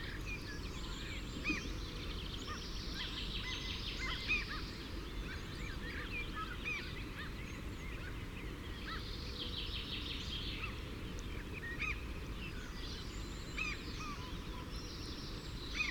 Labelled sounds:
Common Gull (Larus canus)